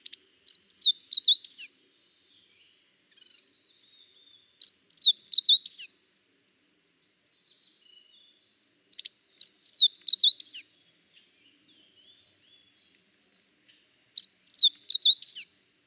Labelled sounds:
Meadow Bunting (Emberiza cioides)
- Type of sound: song